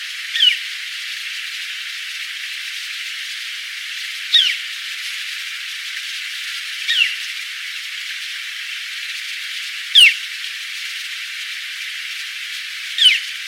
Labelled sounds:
Northern Flicker (Colaptes auratus)
- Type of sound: call
- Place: Walker Pass, Kern County, California, United States
- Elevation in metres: 1500
- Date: 2015-08-27 18:00